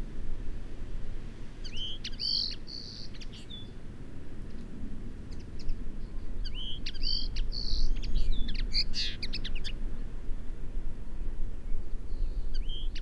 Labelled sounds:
Common Linnet (Linaria cannabina)